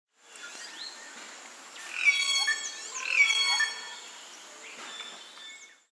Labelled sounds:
Spangled Drongo (Dicrurus bracteatus)
- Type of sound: call
- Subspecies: carbonarius
- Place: Iniok, East Sepik Province, Papua New Guinea
- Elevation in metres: 45
- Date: 2010-06-17 10:00